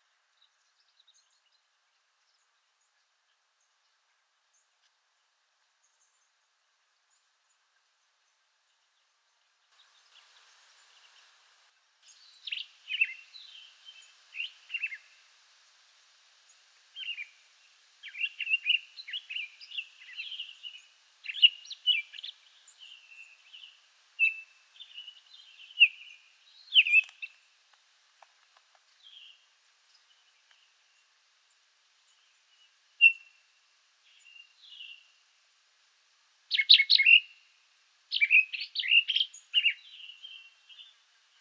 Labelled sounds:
Townsend's Solitaire (Myadestes townsendi)